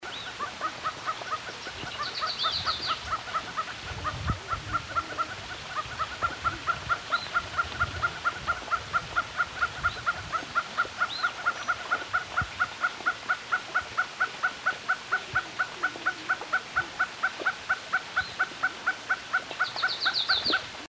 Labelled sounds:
Utcubamba Tapaculo (Scytalopus intermedius)
- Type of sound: song
- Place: Amazonas: between Leimebamba and Abra Barro Negro, 2900 m, Peru
- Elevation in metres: 2900
- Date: 2000-01-28 11:00
- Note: date and time approximate